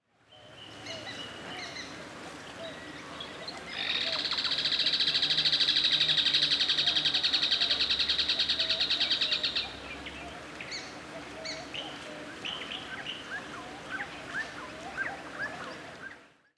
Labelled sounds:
Forest Kingfisher (Todiramphus macleayii)
- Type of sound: song
- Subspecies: incinctus
- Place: Chong Swamp, Oyala-Thumutang NP, Queensland, Australia
- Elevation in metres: 70
- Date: 2018-08-31 07:30